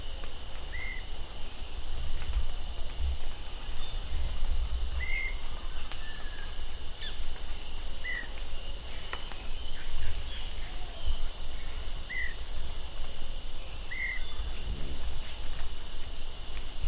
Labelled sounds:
White-fronted Manakin (Lepidothrix serena)
- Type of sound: call
- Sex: female
- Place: Serra do Navio, AP, Brazil
- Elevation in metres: 170
- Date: 2014-03-02 10:30
- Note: in road cut in primary forest, female provisioning a chick - natural vocalisations